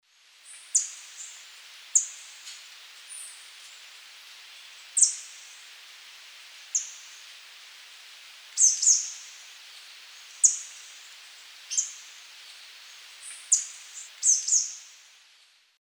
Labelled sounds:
Variegated Bristle Tyrant (Pogonotriccus poecilotis)
- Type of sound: call
- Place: Napo: 'Cabañas San Isidro', 1-2 km SW Cosanga, Ecuador
- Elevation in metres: 2000
- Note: Moore et al. 2013: Bird Sounds of Ecuador DVD By adult attending young